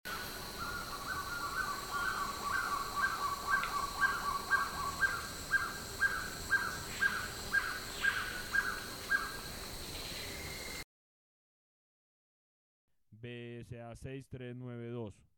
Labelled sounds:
Guianan Trogon (Trogon violaceus)
- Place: PNN Chiribiquete, cunaré- Amú, Colombia
- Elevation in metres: 350
- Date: 2001-01-02